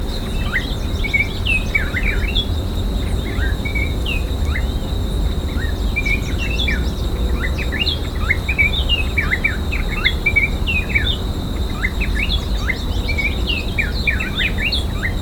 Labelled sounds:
Long-billed Wren (Cantorchilus longirostris)
- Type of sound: call, song
- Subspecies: longirostris
- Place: Itajaí, Itajaí, Santa Catarina, Brazil
- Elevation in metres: 0
- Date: 2014-08-30 14:00